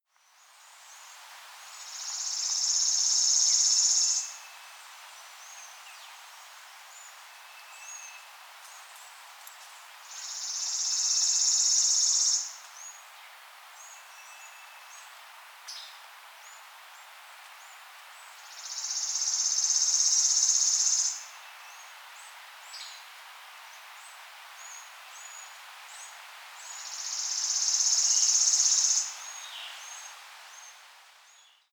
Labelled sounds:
Worm-eating Warbler (Helmitheros vermivorum)
- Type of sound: song
- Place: Crow's Nest Natural Area Preserve, Stafford County, Virginia, United States
- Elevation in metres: 50
- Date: 2017-06-10 12:15